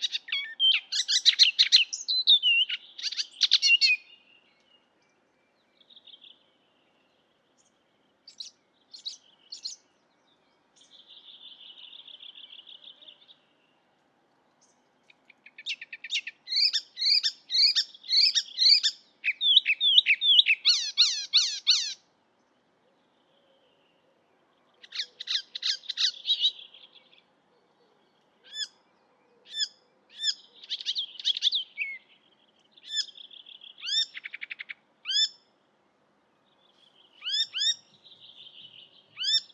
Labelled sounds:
Blyth's Reed Warbler (Acrocephalus dumetorum)
- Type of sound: song